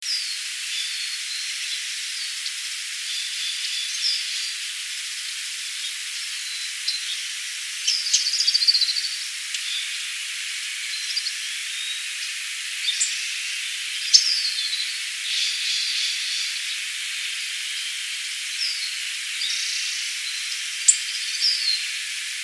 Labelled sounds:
Orange-crowned Warbler (Leiothlypis celata)
- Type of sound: call, song
- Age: adult
- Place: 2310 North Wygant Street, North Portland, Multnomah County, Oregon, United States
- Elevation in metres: 60
- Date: 2019-04-26 09:22